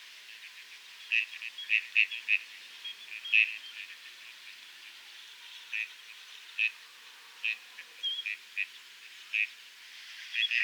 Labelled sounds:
Gadwall (Mareca strepera)